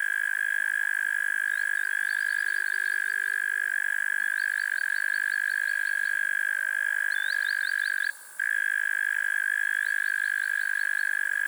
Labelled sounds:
European mole cricket (Gryllotalpa gryllotalpa)
- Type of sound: song